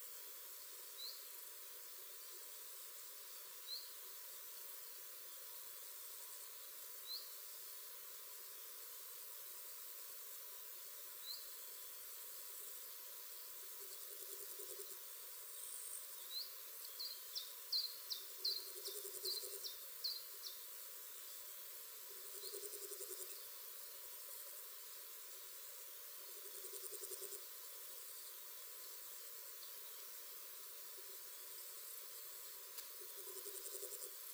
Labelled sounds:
Common Chiffchaff (Phylloscopus collybita)
- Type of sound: call, song
- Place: Bobingen / Schwettinger -in Bayern, Germany
- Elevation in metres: 516
- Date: 2018-07-18
- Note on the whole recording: at a little heath with trees and bushes ...recorded with a cheap chinese audio-spystick, that was fastened there, at a chain-link fence of a afforest area, ....20 cm above ground ... "...so at this place are quite loud to hear various grasshoppers : ...mainly e.g.: upland green grasshopper [Tettigonia cantans] -- & : meadow grasshopper [Pseudochorthippus parallelus, syn.: Chorthippus parallelus] .. -sound was trapped- .. for 3 days --Wednesday 18.-Saturday 21.07.2018 -- place: (( KUSApoleWOIDsanktuAT037 )) . -....(( SANKTU-Hege!! )) date/time now: > ... starts at Wednesday 18.07.2018 at 12 pm ...till later evening the analyze of these birds, so isn't shure...cause all NOT SEEN ! here: ....in this id: at 00:22 min. is Chorthippus parallelus background noise can be some times: traffic noise & plane & rodent & rattl of the fence . ... all birds of this timer-session ---heath 07.2018--- see here . ... hearing the sound: please use no headspeakers -- strong noise possible!! .... regulate carefully volume . .... ... plus my former recordings at this place - heath -are here